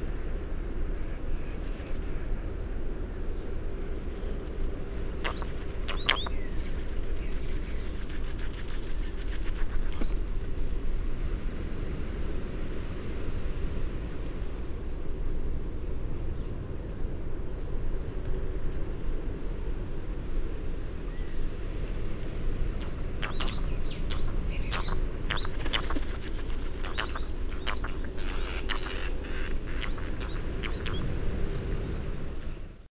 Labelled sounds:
White Tern (Gygis alba)
- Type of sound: call